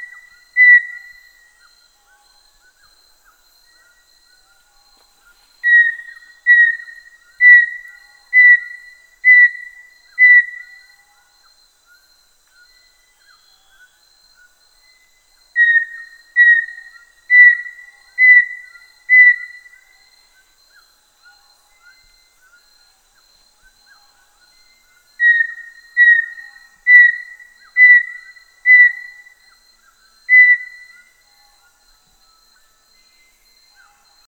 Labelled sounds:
Bartlett's Tinamou (Crypturellus bartletti)
- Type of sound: song